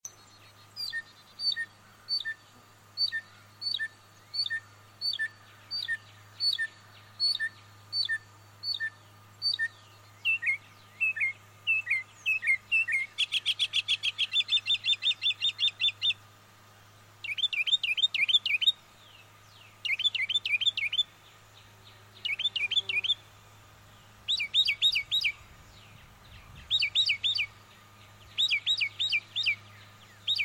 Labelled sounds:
Northern Mockingbird (Mimus polyglottos)
- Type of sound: imitation, song
- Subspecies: polyglottos
- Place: Savannah, Chatham, Georgia, United States
- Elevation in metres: 6
- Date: 2013-06-15 07:30
- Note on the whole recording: The bird was singing from the high branch of a small tree. Periodically it would fly up about 2 meters as though displaying, and then return to the same branch. On one side of the tee is a golf fairway one the other is a natural field. The amplification of the recording was boosted slightly